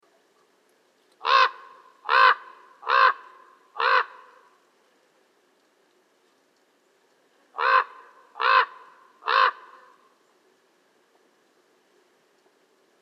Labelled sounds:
Northern Raven (Corvus corax)
- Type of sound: call
- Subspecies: sinuatus
- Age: adult
- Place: Portal, Arizona, United States
- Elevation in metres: 1400
- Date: 2020-10-18 15:48
- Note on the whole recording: calls from perched birds, one close on exposed perch 15 m up on a dead limb on top of a sycamore, one out of sight in distance, the two staying in touch with each other, the distant one arriving near the end around 4:20, with a change in calls briefly, then quiet, then flying down away from me; some wind in foreground trees; from the close bird, the first two call types seem common, but the next, best after 2:18 is an uncommon one, as are the reunion calls after 4:21; the guttural double clicks the distant bird was giving are not often audible (e.g., after 3:49)